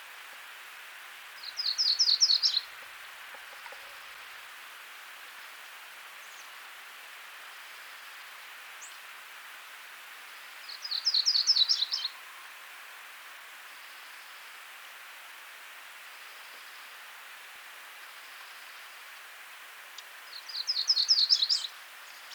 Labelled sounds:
Audubon's Warbler (Setophaga auduboni)
- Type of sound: song
- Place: Cameron Pass, Jackson County, Colorado, United States
- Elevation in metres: 3100
- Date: 2017-06-01 12:21
- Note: Natural vocalization singing from a pine